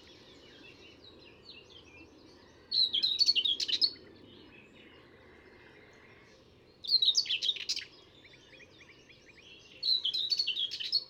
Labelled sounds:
Common Whitethroat (Curruca communis)
- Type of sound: song